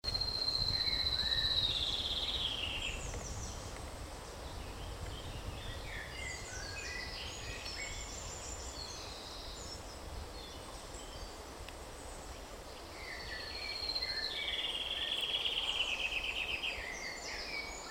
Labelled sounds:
Common Chaffinch (Fringilla coelebs)
- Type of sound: song
- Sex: male
- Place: Brandenburg (near Lychen), Brandenburg, Germany
- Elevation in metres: 70
- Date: 2017-06-25 19:00
- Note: aberrant song